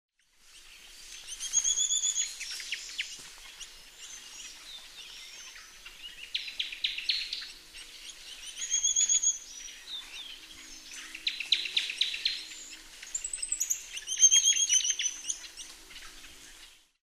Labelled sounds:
Schlegel's Asity (Philepitta schlegeli)
- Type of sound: call, song
- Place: Ankarafantsika NP, Mahajanga, Madagascar
- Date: 2012-10-11 07:00